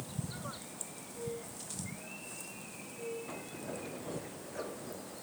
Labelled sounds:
Fire-Bellied Toad (Bombina bombina)
- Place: Naturerlebniszentrum Blumberger Mühle, Germany
- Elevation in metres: 40
- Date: 2024-03-27 13:57